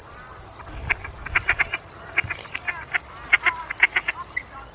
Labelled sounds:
Pacific Black Duck (Anas superciliosa)
- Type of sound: courtship call?
- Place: Sherwood, Brisbane, Australia
- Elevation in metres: 60
- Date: 2009-07-09